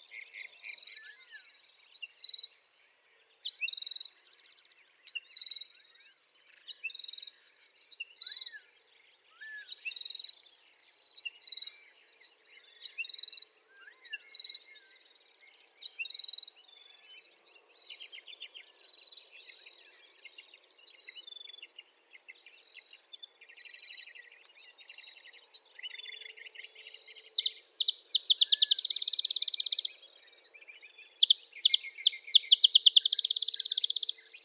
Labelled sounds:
Botteri's Sparrow (Peucaea botterii)
- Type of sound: song